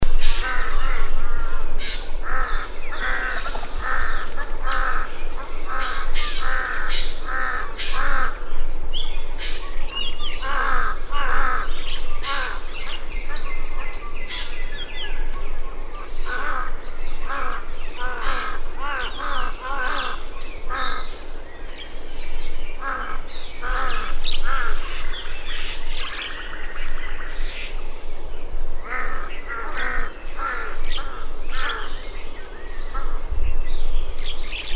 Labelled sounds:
Eastern Jungle Crow (Corvus levaillantii)
- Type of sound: call
- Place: Nameri National Park, Assam, India
- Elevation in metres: 100
- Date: 2011-04-24 06:00